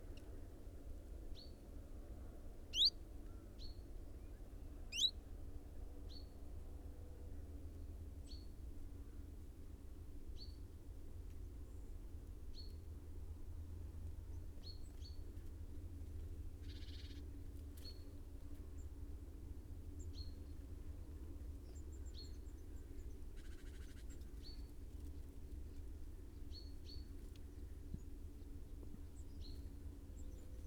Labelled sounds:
Willow Warbler (Phylloscopus trochilus)
- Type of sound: call
- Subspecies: trochilus
- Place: Ryedale District, (near Helperthorpe), North Yorkshire, England, United Kingdom
- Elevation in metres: 80
- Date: 2019-09-17 07:51
- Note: Willow warbler call ... parabolic ... not filtered ... background noise